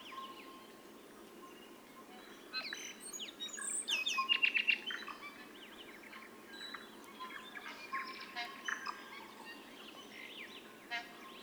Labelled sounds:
Tui (Prosthemadera novaeseelandiae)
- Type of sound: song